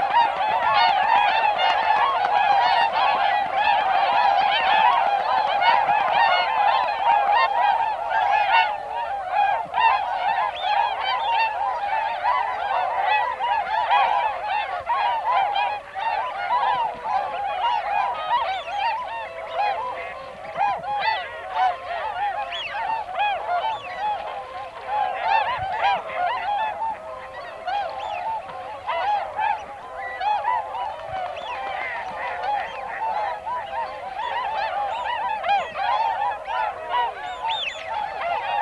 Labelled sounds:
Tundra Swan (Cygnus columbianus)
- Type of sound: call